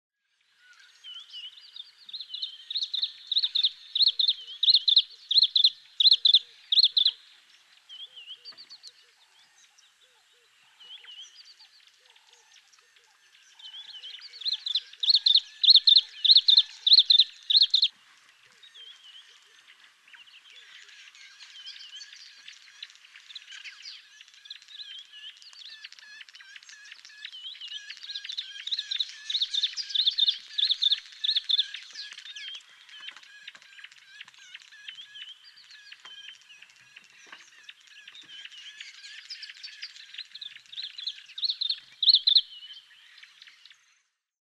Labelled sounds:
Long-billed Crombec (Sylvietta rufescens)
- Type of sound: song
- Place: Mahango Game reserve, Namibia
- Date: 2016-11-19 8:30